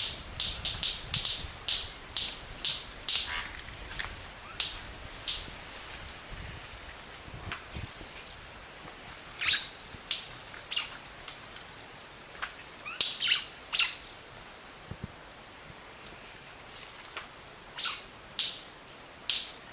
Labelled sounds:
White-bearded Manakin (Manacus manacus)